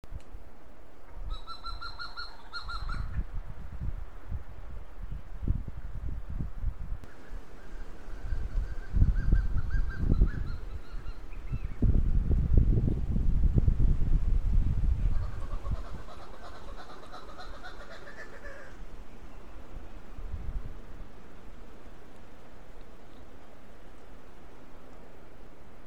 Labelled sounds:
Fluttering Shearwater (Puffinus gavia)
- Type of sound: song
- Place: Otaki, Marlborough District, Marlborough, New Zealand
- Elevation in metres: 30
- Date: 2015-10-22 02:00
- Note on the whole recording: Birds were recorded during the night when they returned to their nests. The recording has been edited. The original record took about 20 minutes and so this record contains the most clear parts of the record